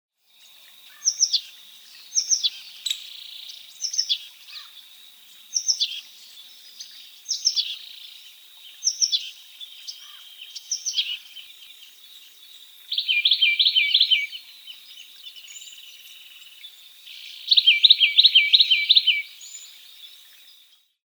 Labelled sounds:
Oak Titmouse (Baeolophus inornatus)
- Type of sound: call, song
- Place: Hollenbeck Canyon Trail, Jamul, San Diego County, California, United States
- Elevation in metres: 240
- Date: 2012-03-24 10:18